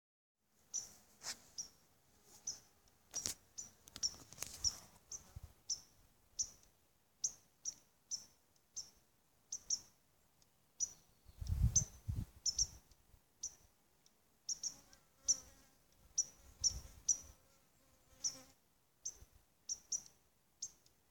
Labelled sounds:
White-crowned Sparrow (Zonotrichia leucophrys)
- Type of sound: call
- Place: Cedaredge, Delta County, Colorado, United States
- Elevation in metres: 3100
- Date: 2019-07-30 12:09